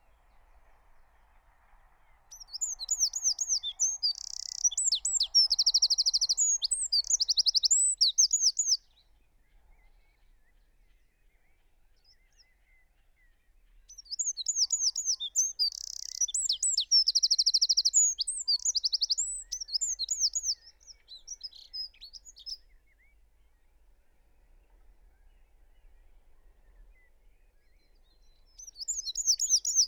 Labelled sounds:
Eurasian Wren (Troglodytes troglodytes)
- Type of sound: song